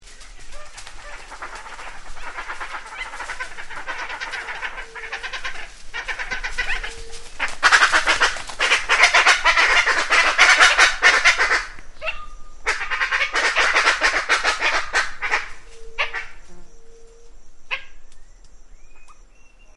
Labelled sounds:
Chaco Chachalaca (Ortalis canicollis)
- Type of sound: call
- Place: Pantanal Wildlife Center, MT, Brazil
- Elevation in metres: 110
- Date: 2011-09-01 16:15
- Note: What I call "giggling", since it's not the true chorus vocalization. Habitat is tropical deciduous woodland in dry season